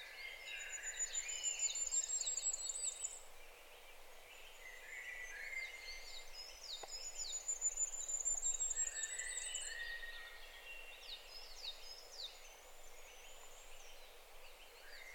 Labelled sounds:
Common Firecrest (Regulus ignicapilla)
- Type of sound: song